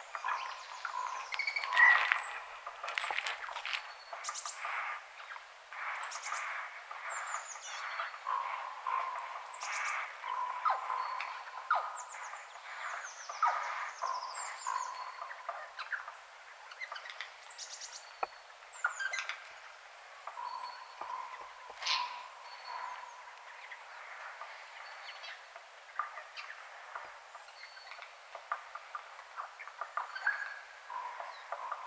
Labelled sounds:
Eurasian Jay (Garrulus glandarius)